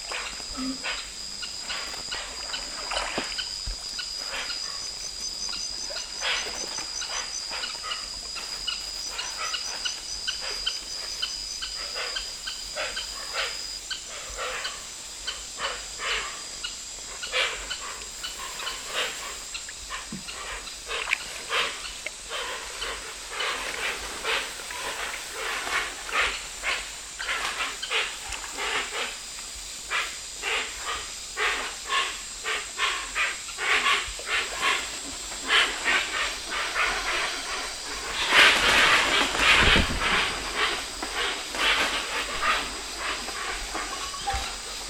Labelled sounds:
Hoatzin (Opisthocomus hoazin)
- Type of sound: call